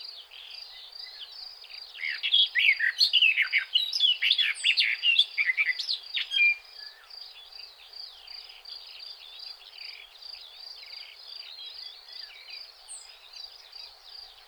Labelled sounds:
Barred Warbler (Curruca nisoria)
- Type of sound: song